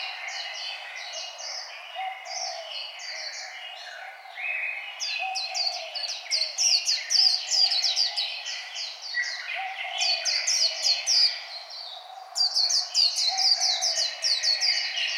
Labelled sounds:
Swinhoe's White-eye (Zosterops simplex)
- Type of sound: dawn song